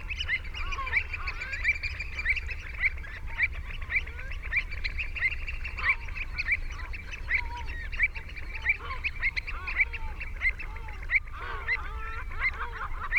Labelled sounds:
Pied Avocet (Recurvirostra avosetta)
- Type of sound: call